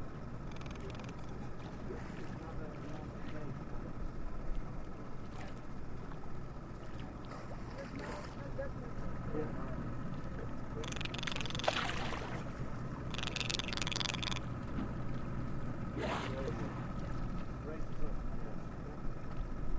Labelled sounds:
Swallow-tailed Gull (Creagrus furcatus)
- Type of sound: flight call